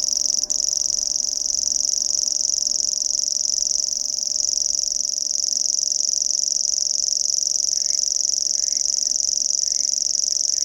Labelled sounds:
Common Grasshopper Warbler (Locustella naevia)
- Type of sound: song